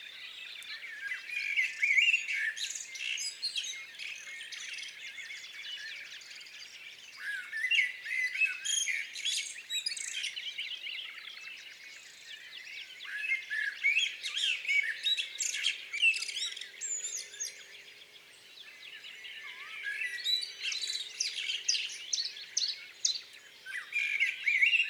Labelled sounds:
Common Blackbird (Turdus merula)
- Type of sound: song